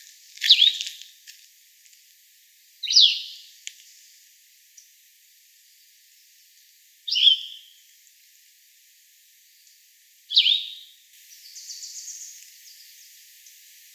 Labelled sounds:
Cassin's Vireo (Vireo cassinii)
- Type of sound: song
- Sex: male
- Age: adult
- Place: Elk Creek Lane Bridge, Gravelford, Coos County, Oregon, United States
- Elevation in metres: 20
- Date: 2021-04-27 09:48